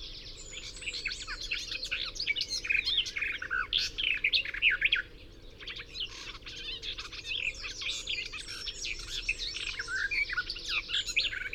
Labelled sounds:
Garden Warbler (Sylvia borin)
- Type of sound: song